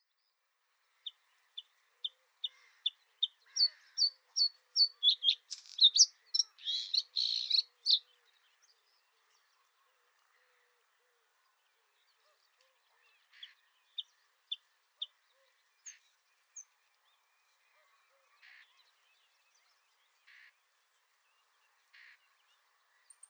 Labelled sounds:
Bluethroat (Luscinia svecica)
- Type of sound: song
- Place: Arrondissement des Sables-d'Olonne (near La Barre-de-Monts), Vendée, Pays de la Loire, Coëf Gobin, France
- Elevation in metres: 0
- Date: 2021-04-24 07:00